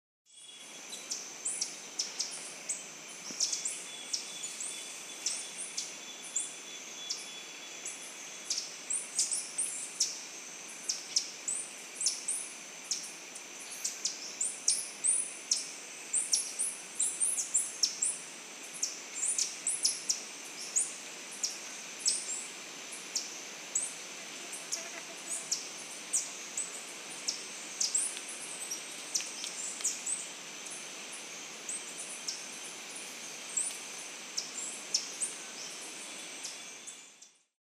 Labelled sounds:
Paradise Tanager (Tangara chilensis)
- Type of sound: call, song
- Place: Reserva Florestal Adolpho Ducke, Manaus, Amazonas, Brazil
- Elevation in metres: 80
- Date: 2014-07-20 11:00